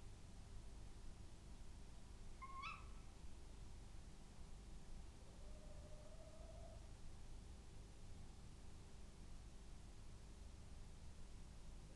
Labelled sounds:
Tawny Owl (Strix aluco)
- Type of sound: call